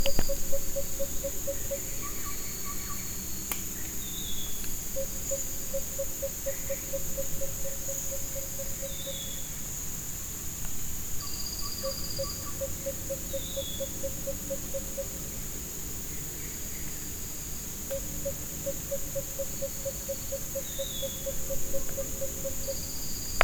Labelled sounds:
Red-crowned Barbet (Psilopogon rafflesii)
- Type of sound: song
- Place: Klias Forest Reserve, Beaufort, Sabah, Malaysia
- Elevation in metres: 20
- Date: 2019-05-10 06:30